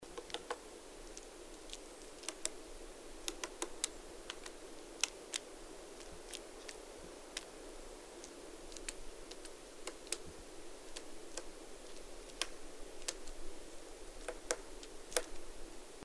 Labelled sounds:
White-backed Woodpecker (Dendrocopos leucotos)
- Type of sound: compartment ? feedig
- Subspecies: leucotos
- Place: Białowieża Forest 573 compartment, Poland
- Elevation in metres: 573
- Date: 2009-12-06 13:00
- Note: on birches Betula pubescens, male